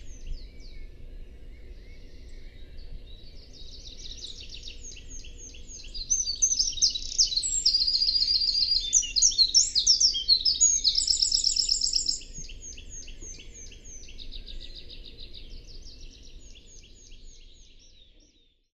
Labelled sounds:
Eurasian Wren (Troglodytes troglodytes)
- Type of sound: song